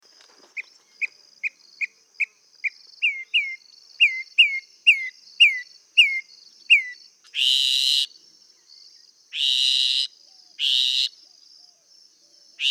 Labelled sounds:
Northern Mockingbird (Mimus polyglottos)
- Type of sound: imitation, song
- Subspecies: polyglottos
- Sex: male
- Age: adult
- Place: San Simon Cienega, Cochise County, Arizona, United States
- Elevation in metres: 1100
- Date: 2022-07-27 07:48
- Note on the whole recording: singing on one perch with a few jump songs, 8 m up on a dead branch on a willow tree; imitations including Loggerhead Shrike (also in the background), Ash-throated Flycatcher, Cassin's Kingbird, ? Woodhouse's Scrub-Jay, Crissal Thrasher, Western Kingbird; interval shortened at 2:43 when it came back to the area, including perching overhead at one point with gain adjustments as a result; another four or so jump songs, and the last singing was a long, low, level flight song as it took off toward another Mockingbird that had flown into the area